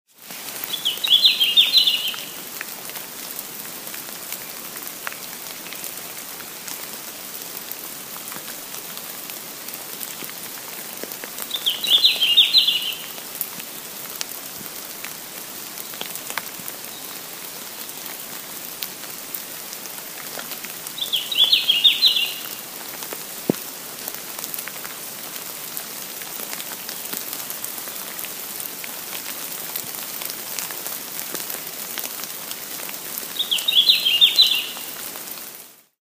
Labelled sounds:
Red-flanked Bluetail (Tarsiger cyanurus)
- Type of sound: song
- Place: Svanahuvudet (Nature Reserve), Boden, Norrbotten County, Sweden
- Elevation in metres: 280
- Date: 2012-06-07 23:55